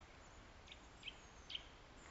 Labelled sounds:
Eurasian Nuthatch (Sitta europaea)
- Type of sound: call
- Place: Urzhumskoye lesnichestvo, Zvenigovsky District, Mari El Republic, Russian Federation
- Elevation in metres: 70
- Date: 2013-08-13 09:00